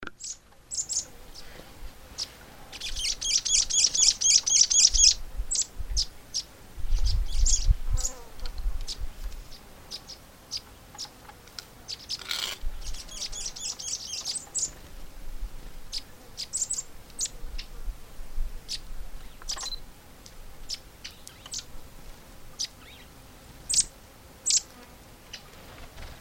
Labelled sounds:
Cape Penduline Tit (Anthoscopus minutus)
- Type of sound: song
- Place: North of Beervlei Dam, Eastern Cape, South Africa
- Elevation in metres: 750
- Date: 2014-04-15 09:00